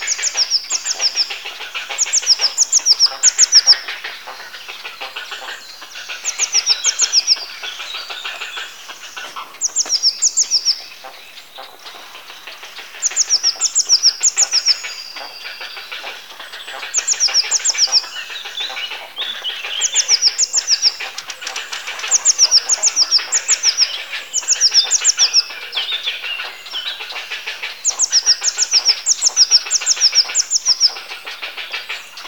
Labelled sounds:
Grey Heron (Ardea cinerea)